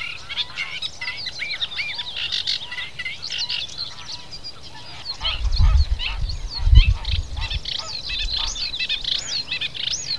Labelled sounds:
Eurasian Reed Warbler (Acrocephalus scirpaceus)
- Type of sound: song